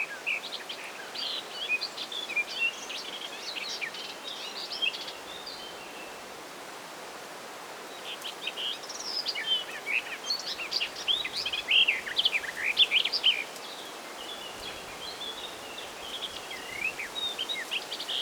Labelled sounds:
Garden Warbler (Sylvia borin)